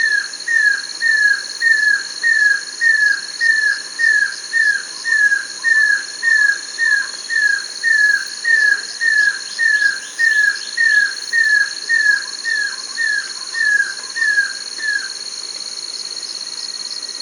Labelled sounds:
Black-throated Wren-Babbler (Turdinus atrigularis)
- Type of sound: song